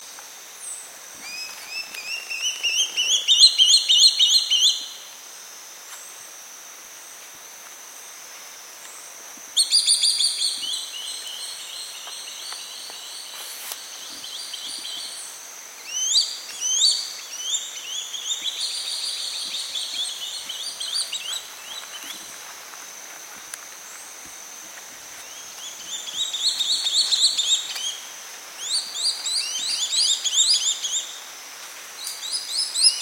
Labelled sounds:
Swallow-tailed Kite (Elanoides forficatus)
- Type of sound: flight call
- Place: Roura, Montagne des Chevaux, French Guiana
- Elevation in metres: 110
- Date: 2019-03-16 11:00